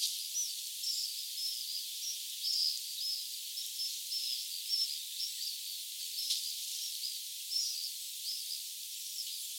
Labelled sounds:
Pacific Swift (Apus pacificus)
- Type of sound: flight call
- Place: Ulaanbaatar, Sukhbaatar, Ulaanbaatar, Mongolia
- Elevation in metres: 1300
- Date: 2016-06-03 07:00